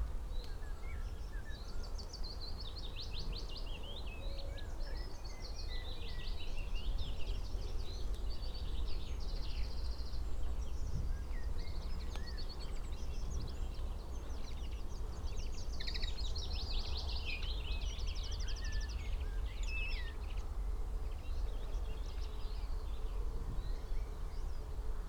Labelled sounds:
Eurasian Blackcap (Sylvia atricapilla)
- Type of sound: song